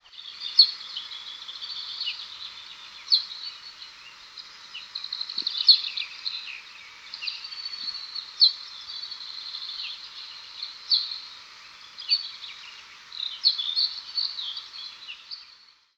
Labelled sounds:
Ortolan Bunting (Emberiza hortulana)
- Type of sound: alarm call, call
- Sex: male
- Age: adult
- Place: Gmina Latowicz (near Borówek), Powiat miński, Mazowieckie, Poland
- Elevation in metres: 150
- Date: 2018-05-27 11:30
- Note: Male alarming with food in his beak (probably close to the nest)